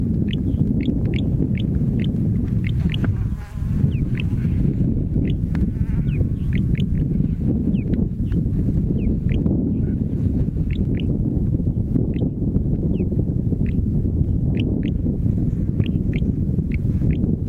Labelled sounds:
Red-rumped Wheatear (Oenanthe moesta)
- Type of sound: call
- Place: Tagdilt Track, Morocco
- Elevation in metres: 1500
- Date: 2017-04-04 07:00